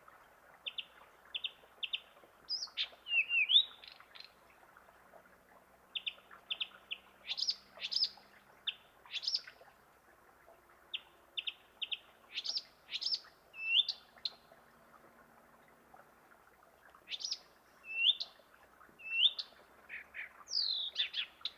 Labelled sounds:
Blyth's Reed Warbler (Acrocephalus dumetorum)
- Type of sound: song